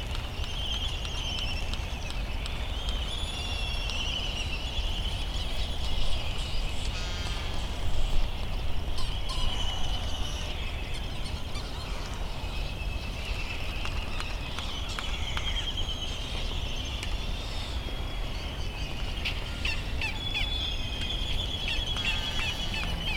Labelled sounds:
Laysan Albatross (Phoebastria immutabilis)